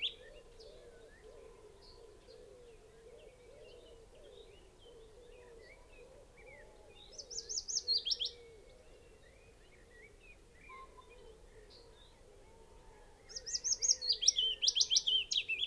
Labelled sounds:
Willow Warbler (Phylloscopus trochilus)
- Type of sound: song